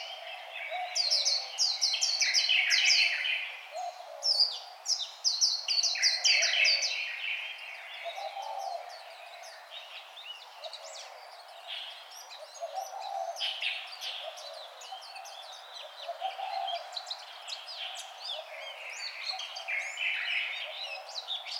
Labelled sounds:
Swinhoe's White-eye (Zosterops simplex)
- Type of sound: dawn song